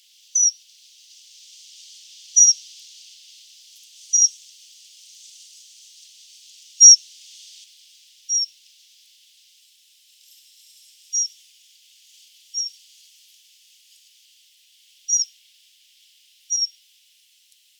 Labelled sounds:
Dunnock (Prunella modularis)
- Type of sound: call
- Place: Grosseto, Provincia di Grosseto, Toscana, Italy
- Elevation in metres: 0
- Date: 2009-12-12 11:30